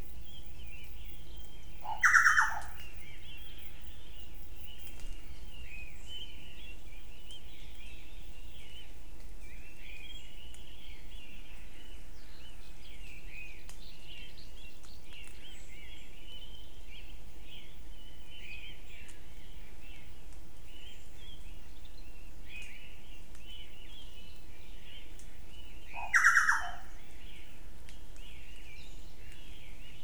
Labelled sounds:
Chucao Tapaculo (Scelorchilus rubecula)
- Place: Estancilla, Valdivia, Chile
- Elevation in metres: 10
- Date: 2024-02-02 06:30